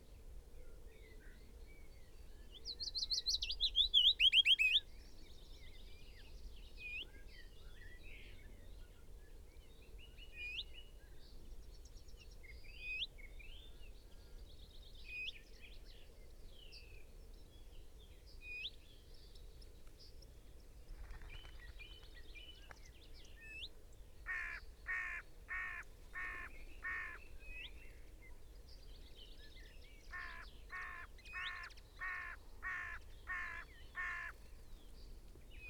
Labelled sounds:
Willow Warbler (Phylloscopus trochilus)
- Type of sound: call, song
- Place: Ryedale District (near West Lutton), North Yorkshire, England, United Kingdom
- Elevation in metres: 100
- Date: 2015-06-08 06:35